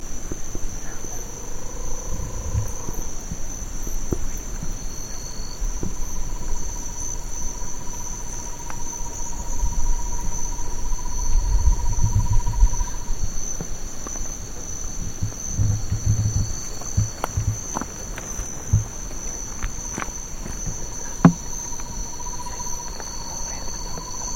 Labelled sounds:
West Peruvian Screech Owl (Megascops roboratus)
- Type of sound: song
- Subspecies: pacificus
- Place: Reserva Jorupe, near entrance, Macara, Loja, Ecuador
- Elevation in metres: 550
- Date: 2020-02-07 19:25